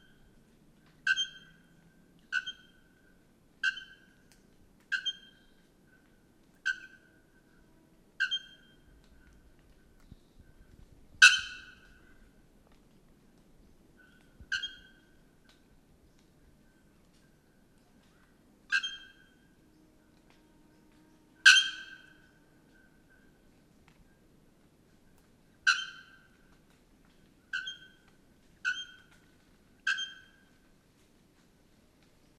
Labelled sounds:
Bare-throated Bellbird (Procnias nudicollis)
- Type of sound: call